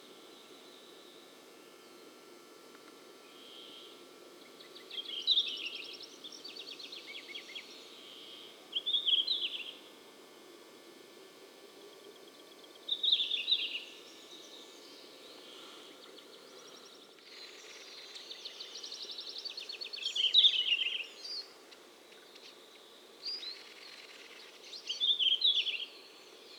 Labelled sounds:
Red-flanked Bluetail (Tarsiger cyanurus)
- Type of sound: song